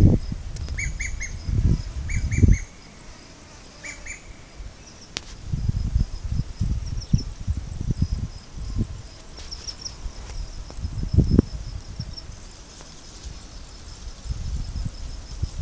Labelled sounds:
Dark Chanting Goshawk (Melierax metabates)